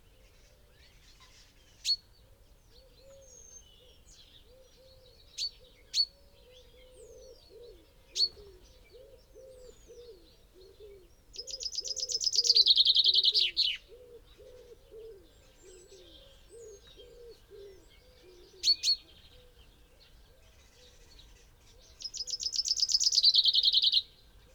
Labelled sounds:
Common Chaffinch (Fringilla coelebs)
- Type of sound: call, song
- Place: Ryedale District (near Helperthorpe), North Yorkshire, England, United Kingdom
- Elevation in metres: 80
- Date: 2016-02-28 06:39